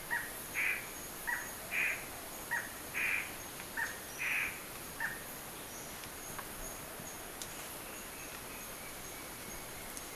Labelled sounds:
Grey Antbird (Cercomacra cinerascens)
- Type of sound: song